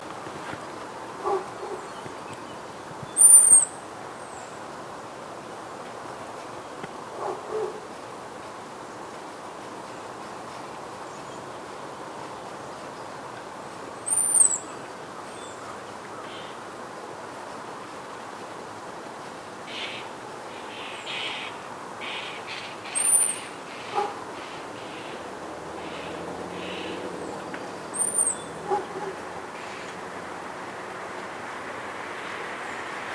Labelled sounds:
American Robin (Turdus migratorius)
- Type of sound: call
- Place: Peterborough, Peterborough County, Ontario, Canada
- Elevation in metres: 220
- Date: 2016-06-27 19:00
- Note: Calling from front lawn